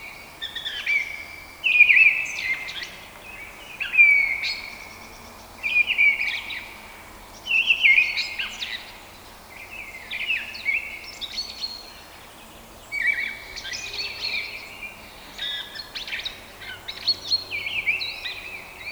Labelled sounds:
Mistle Thrush (Turdus viscivorus)
- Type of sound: song